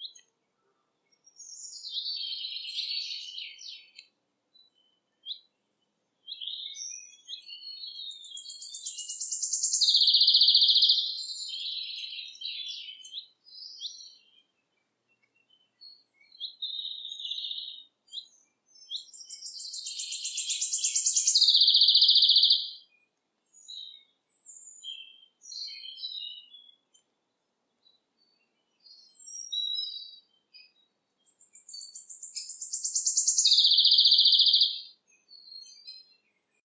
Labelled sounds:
Wood Warbler (Phylloscopus sibilatrix)
- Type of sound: song